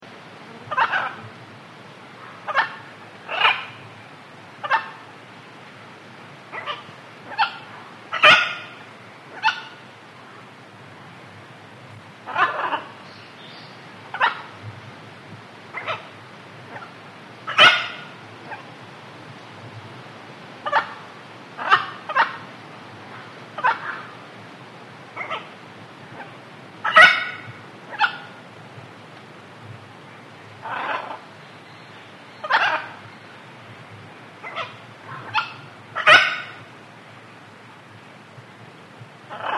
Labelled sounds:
Blue-and-yellow Macaw (Ara ararauna)
- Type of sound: call
- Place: General location in Beni department, Beni, Bolivia
- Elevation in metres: 125
- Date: 1998-06-17 16:04